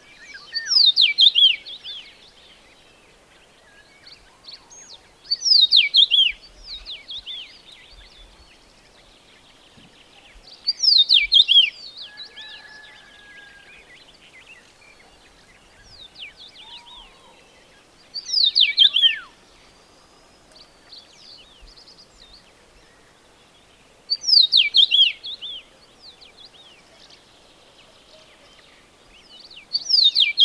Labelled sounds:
Common Rosefinch (Carpodacus erythrinus)
- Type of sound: song